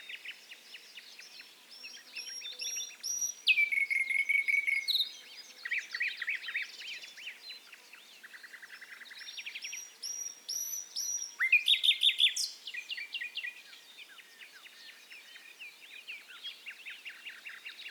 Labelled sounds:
Common Nightingale (Luscinia megarhynchos)
- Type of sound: song